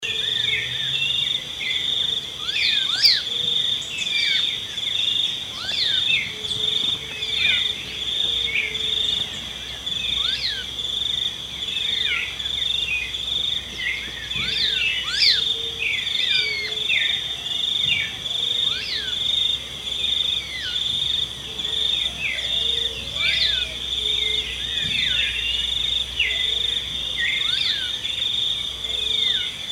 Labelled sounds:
Maranon Spinetail (Synallaxis maranonica)
- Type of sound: call
- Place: Zamora-Chinchipe: SE Zumba, Ecuador
- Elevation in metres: 1112
- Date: 2004-02-11 15:55